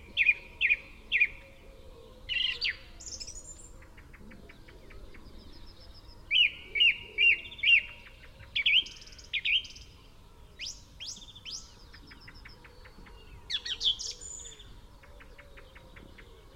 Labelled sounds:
Song Thrush (Turdus philomelos)
- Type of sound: song